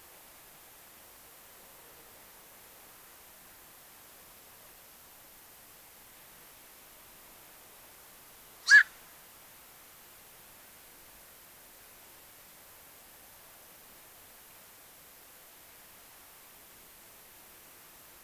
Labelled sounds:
Black-crowned Night Heron (Nycticorax nycticorax)
- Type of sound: flight call